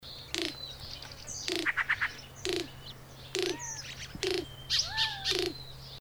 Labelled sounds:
Greater Roadrunner (Geococcyx californianus)
- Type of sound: bill rattle (rapid series)
- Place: Rodeo, Hidalgo County, New Mexico, United States
- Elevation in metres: 1200
- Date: 2009-05-13 07:14